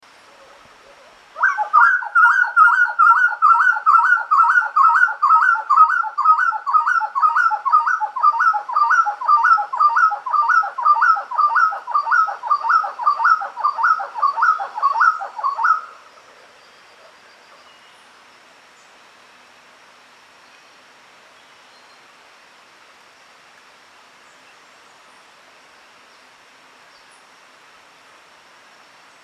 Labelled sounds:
Rufous-fronted Wood Quail (Odontophorus erythrops)
- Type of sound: song
- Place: Buenaventura NR, El Oro, Ecuador
- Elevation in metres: 500
- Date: 2018-03-24